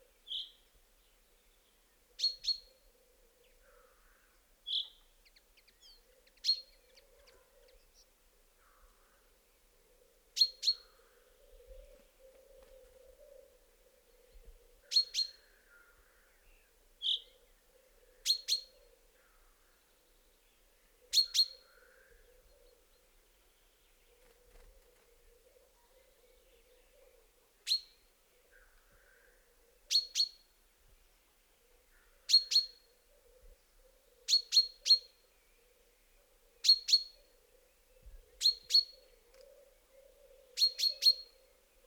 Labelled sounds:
Common Chaffinch (Fringilla coelebs)
- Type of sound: call